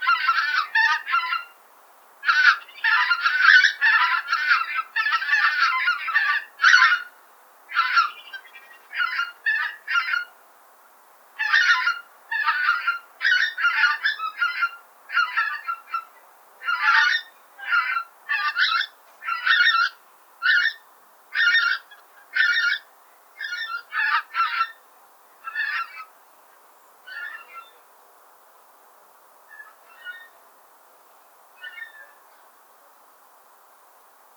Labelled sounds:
Greater White-fronted Goose (Anser albifrons)